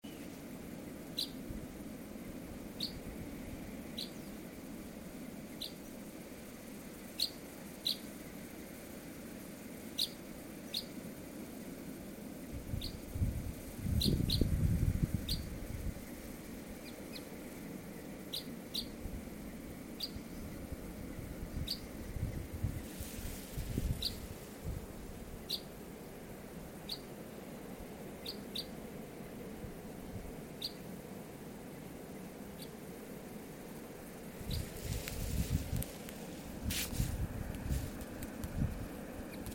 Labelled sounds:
Red Crossbill (Loxia curvirostra)
- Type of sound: call
- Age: juvenile
- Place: Village (near Norwick), Shetland Islands, Scotland, United Kingdom
- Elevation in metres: 0
- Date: 2022-09-05 09:00